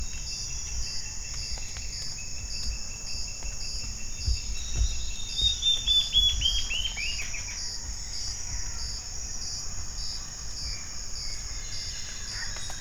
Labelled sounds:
Southern Chestnut-tailed Antbird (Sciaphylax hemimelaena)
- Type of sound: song
- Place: CICRA, Madre de Dios, PE, Bolivia
- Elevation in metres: 350
- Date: 2006-09-13 06:50
- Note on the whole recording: track T1106. Habitat: 60% bamboo. Weather: Overcast. Perch height: 1m. Distance to observer: 5m. Id-ed by: Voice. Sex of main vocalizer: F. Number vocalizing: 1